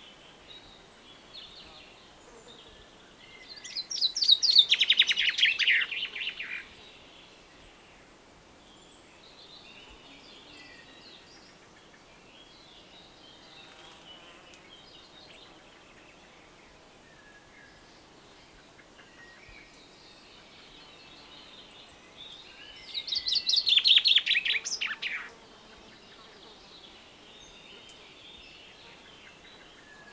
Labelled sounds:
Common Chaffinch (Fringilla coelebs)
- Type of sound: song